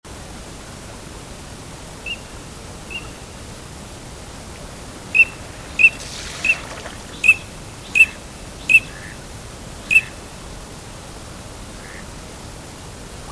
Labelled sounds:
Eurasian Teal (Anas crecca)
- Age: adult
- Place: Loch Ruadhainn, Highland, Scotland, United Kingdom
- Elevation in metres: 220
- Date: 2021-03-18 05:15